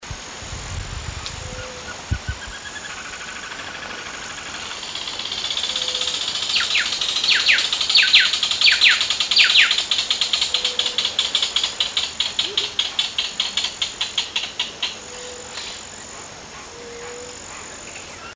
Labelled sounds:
Buff-breasted Wren (Cantorchilus leucotis)
- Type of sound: song
- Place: Finca La Pradera, Parroquia Remolinos, Municipio Puerto Lopez, Meta, Colombia
- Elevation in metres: 400
- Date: 2000-04-21